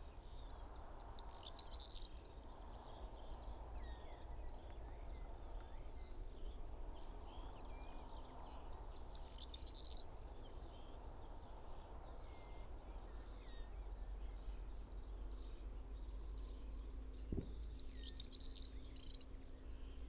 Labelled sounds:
Corn Bunting (Emberiza calandra)
- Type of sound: song